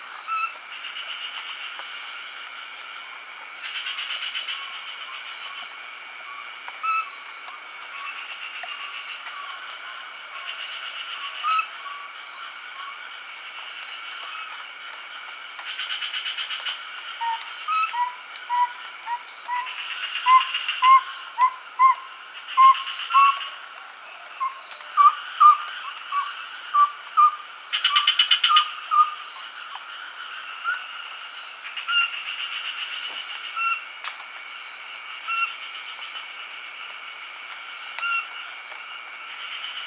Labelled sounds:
Simeulue Scops Owl (Otus umbra)
- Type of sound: song